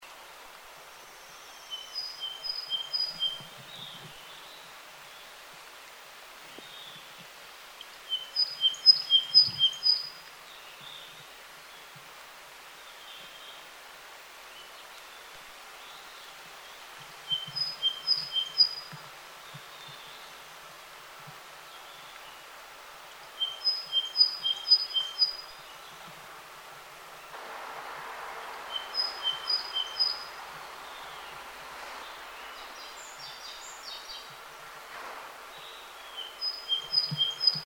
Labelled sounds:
Forest Wagtail (Dendronanthus indicus)
- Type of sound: song
- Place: Arkhara, Arkharinskiy rayon, Amurskaya oblast', Russian Federation
- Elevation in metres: 190
- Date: 2015-05-31 15:00